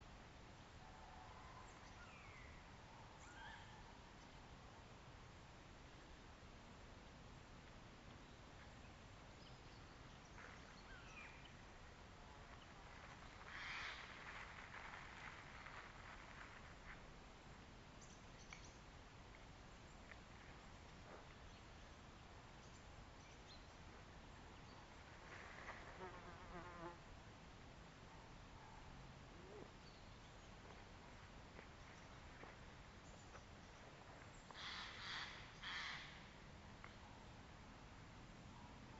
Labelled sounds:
Eurasian Jay (Garrulus glandarius)
- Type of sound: call
- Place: Urzhumskoye lesnichestvo, Zvenigovsky District, Mari El Republic, Russian Federation
- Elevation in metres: 70
- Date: 2013-08-13 09:00